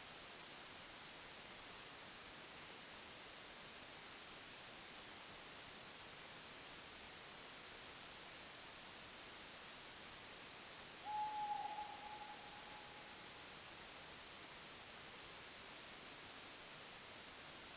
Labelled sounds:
Tawny Owl (Strix aluco)
- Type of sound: song